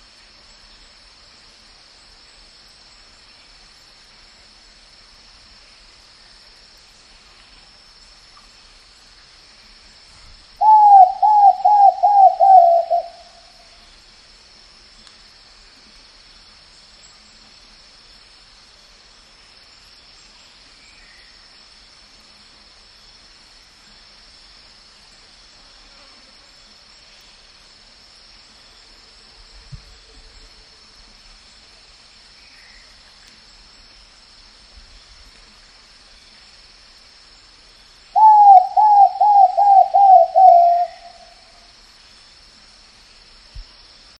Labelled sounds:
Whiskered Pitta (Erythropitta kochi)
- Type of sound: song